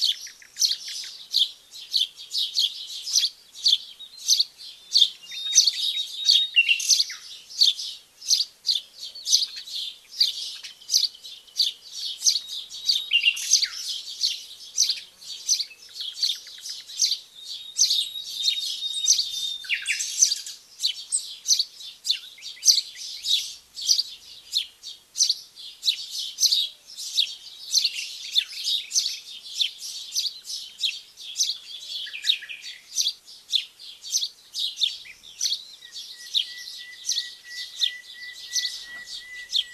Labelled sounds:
House Sparrow (Passer domesticus)